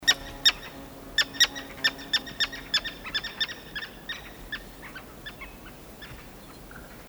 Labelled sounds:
Common Tern (Sterna hirundo)
- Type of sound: call, excitement call
- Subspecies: hirundo
- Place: Bectoebe, Kazakhstan
- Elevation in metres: 172
- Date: 2011-05-09 12:56